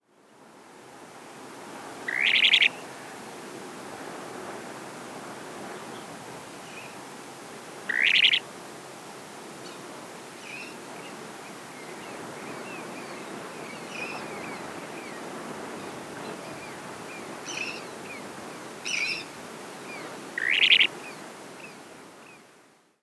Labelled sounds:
Kentish Plover (Charadrius alexandrinus)
- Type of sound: song
- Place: Arles, Bouches-du-Rhône, Provence-Alpes-Côte d'Azur, France
- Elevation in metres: 0
- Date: 2020-06-03 19:00